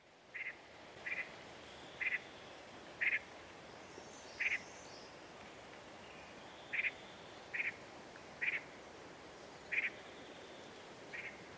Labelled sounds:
Giant Nuthatch (Sitta magna)
- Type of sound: call
- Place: Doi Ang Khang, North Western Thailand, Thailand
- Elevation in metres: 1400
- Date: 2015-02-16 08:30